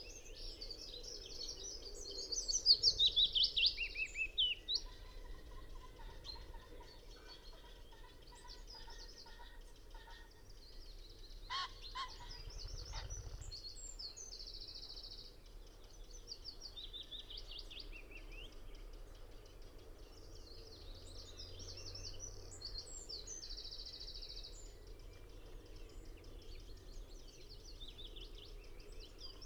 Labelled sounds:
Willow Warbler (Phylloscopus trochilus)
- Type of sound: song